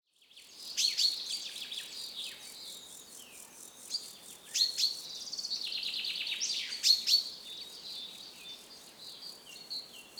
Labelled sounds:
Common Chaffinch (Fringilla coelebs)
- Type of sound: call
- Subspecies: transcaspia
- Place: Darkesh, Maneh Va Samalqan, North Khorasan Province, Iran
- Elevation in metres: 1800
- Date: 2022-04-30 11:35
- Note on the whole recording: High-pass filtered. ls-5 + clippy em272